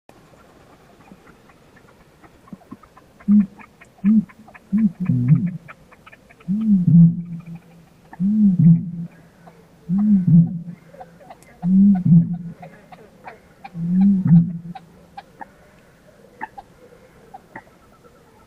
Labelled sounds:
Eurasian Bittern (Botaurus stellaris)
- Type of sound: song
- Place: Ziestsee (near Heidesee), Brandenburg, Germany
- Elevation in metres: 40
- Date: 2015-03-12 05:20